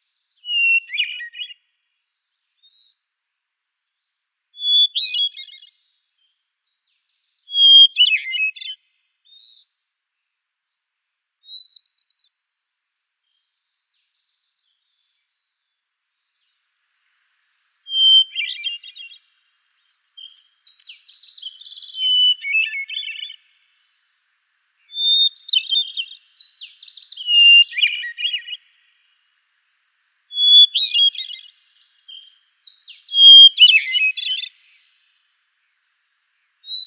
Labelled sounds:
Hermit Thrush (Catharus guttatus)
- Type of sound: song